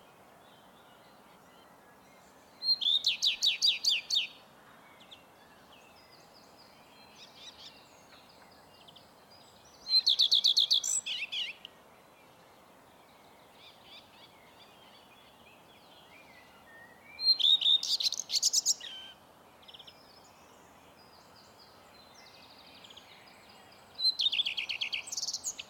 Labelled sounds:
Common Redstart (Phoenicurus phoenicurus)